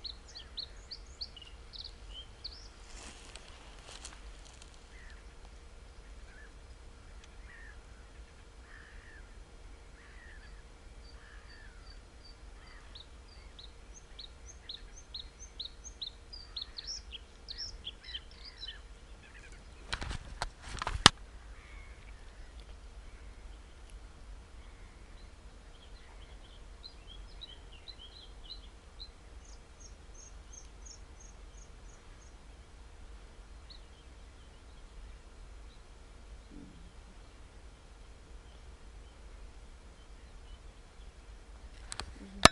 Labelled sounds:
Bluethroat (Luscinia svecica)
- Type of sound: song